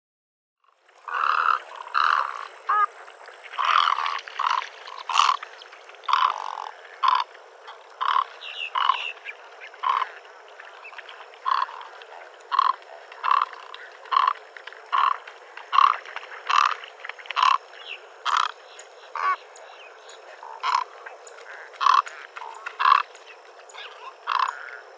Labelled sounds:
Great Egret (Ardea alba)
- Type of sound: call
- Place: Viera Wetlands, Florida, United States
- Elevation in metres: 10
- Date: 2013-11-19 08:32
- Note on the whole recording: A large collection of wading birds gathered at what remains of the temporarily drained sewage pond to feed on the concentrated fish. Great Egrets were by far the noisiest in the crowded feeding flock. The calling came from more than a few of the dozen Great Egrets present. They called a lot in often somewhat aggressive interactions with neighboring Great Egrets. Wood Stork bill snaps on recording